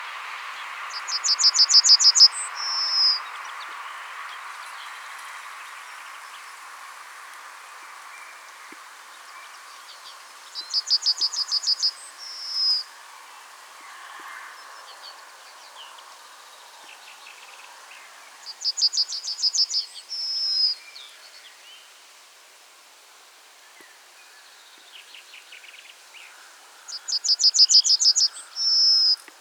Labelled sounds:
Yellowhammer (Emberiza citrinella)
- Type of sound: song
- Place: Villiers-en-Bois, Deux-Sèvres, Nouvelle-Aquitaine, France
- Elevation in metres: 90
- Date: 2019-05-05 09:00